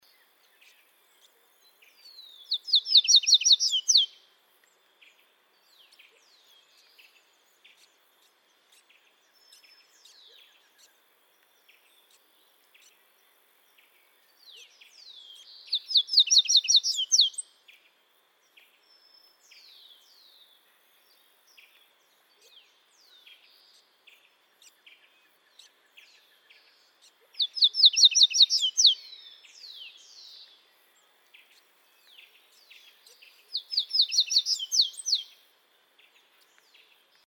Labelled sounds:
Yellow-bellied Seedeater (Sporophila nigricollis)
- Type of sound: song
- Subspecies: nigricollis
- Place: SFF Otun-Quimbaya, Pereira, Risaralda, C Andes, Colombia
- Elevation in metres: 1875
- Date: 2012-04-26 08:49
- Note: In grounds of lodge. Male